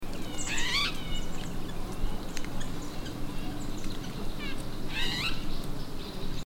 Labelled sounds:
Spotted Towhee (Pipilo maculatus)
- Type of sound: call
- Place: Rocky Point Bird Observatory, Metchosin, Vancouver Island, BC, Canada
- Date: 2012-08-24 11:11